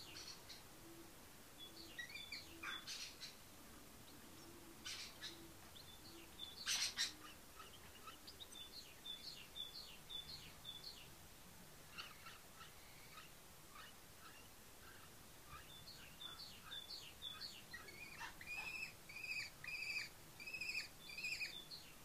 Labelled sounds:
Lesser Kestrel (Falco naumanni)